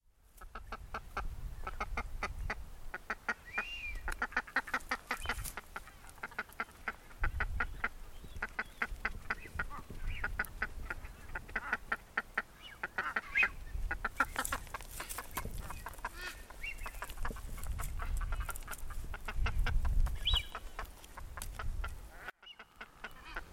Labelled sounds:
Nazca Booby (Sula granti)
- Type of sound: call
- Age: juvenile
- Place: Isla Genovesa, Galapagos, Ecuador
- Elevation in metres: 40
- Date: 2016-07-30 09:00
- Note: Calls of chick on nest